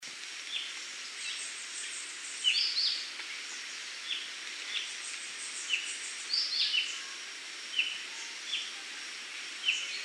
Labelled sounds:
Guianan Tyrannulet (Zimmerius acer)
- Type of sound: call
- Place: Serra do Ouro, Estação Ecológica de Murici, Murici, Alagoas, Brazil
- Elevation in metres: 480
- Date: 2002-10-06 10:02
- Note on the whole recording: DCB 424-6d, pair